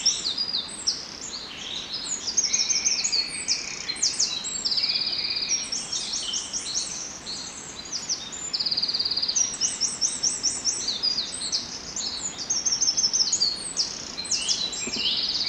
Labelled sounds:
Eurasian Wren (Troglodytes troglodytes)
- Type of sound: song